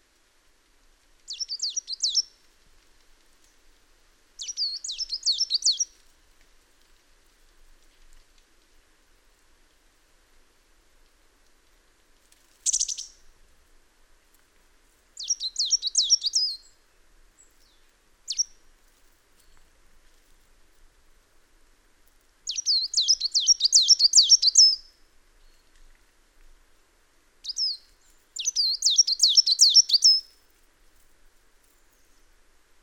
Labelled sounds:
Coal Tit (Periparus ater)
- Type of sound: song